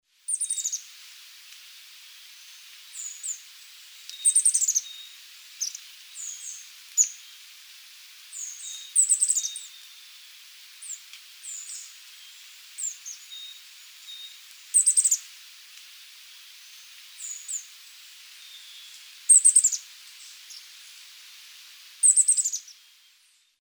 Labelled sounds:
Handsome Flycatcher (Nephelomyias pulcher)
- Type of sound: call
- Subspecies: bellus
- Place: Napo: 'Cabañas San Isidro', 1-2 km SW Cosanga, Ecuador
- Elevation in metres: 2200